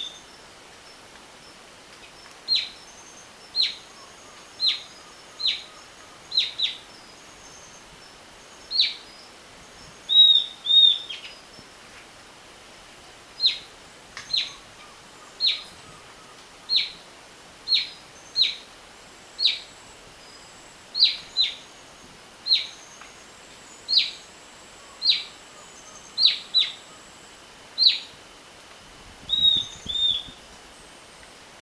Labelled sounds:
Dot-winged Antwren (Microrhopias quixensis)